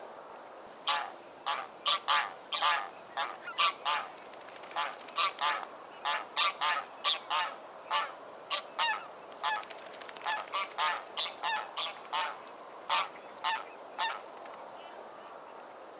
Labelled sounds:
Greylag Goose (Anser anser)
- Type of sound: call
- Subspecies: anser
- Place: Montfoort, Lopik, Utrecht, Netherlands
- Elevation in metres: 0
- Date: 2019-12-26 10:20
- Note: Two swimming birds, probably a pair, started calling on my approach